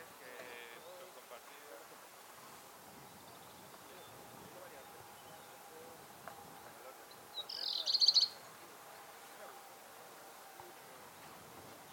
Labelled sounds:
Black Redstart (Phoenicurus ochruros)
- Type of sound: song